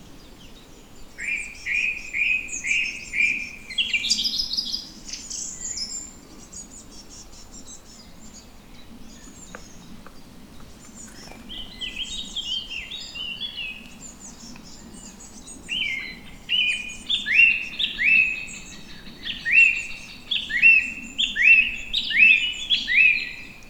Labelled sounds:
Song Thrush (Turdus philomelos)
- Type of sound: song